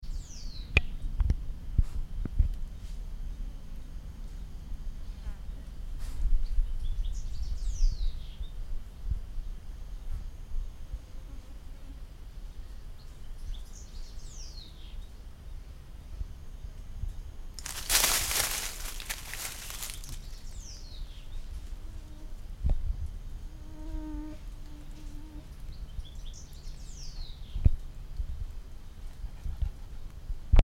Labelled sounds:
Purple-throated Euphonia (Euphonia chlorotica)
- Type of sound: song
- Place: Israelândia, Israelândia, Goiás, Brazil
- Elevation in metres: 420
- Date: 2016-11-26 08:45